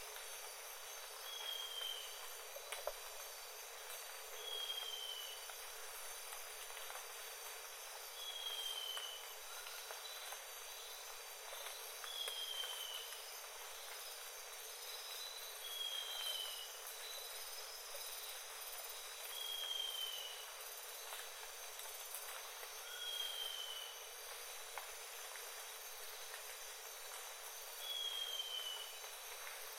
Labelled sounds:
Collared Gnatwren (Microbates collaris)
- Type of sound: song
- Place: ZF3, Km 41, Manaus, Brazil
- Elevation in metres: 130
- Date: 2014-04-27 06:30